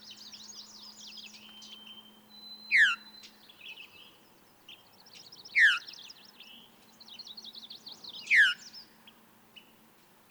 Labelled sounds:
Golden-winged Warbler (Vermivora chrysoptera)
- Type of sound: song